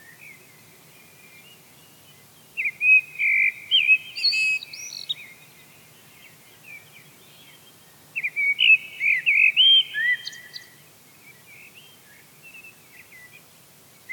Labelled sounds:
Common Blackbird (Turdus merula)
- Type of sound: song